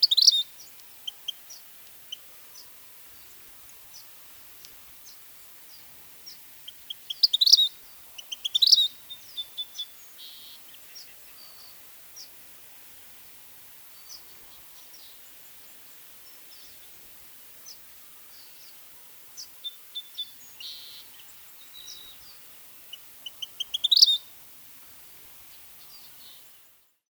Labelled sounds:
Vermilion Flycatcher (Pyrocephalus obscurus)
- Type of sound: song